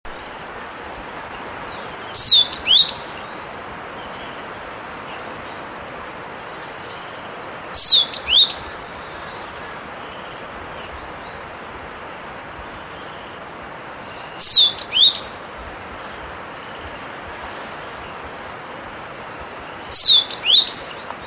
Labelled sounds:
Grey-eared Brushfinch (Atlapetes melanolaemus)
- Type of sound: song
- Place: Manu Road below Pillahuata, Peru
- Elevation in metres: 2400
- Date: 2003-11-15